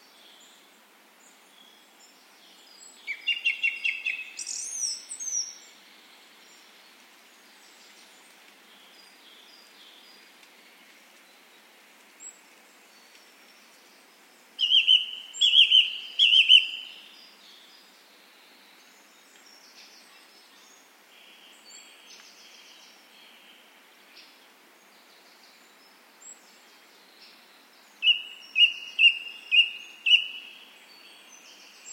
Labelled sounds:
Song Thrush (Turdus philomelos)
- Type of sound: song